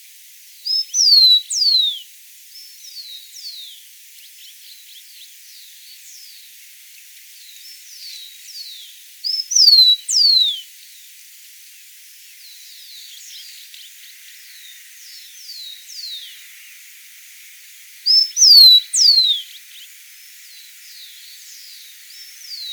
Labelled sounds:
Rufous-collared Sparrow (Zonotrichia capensis)
- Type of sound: song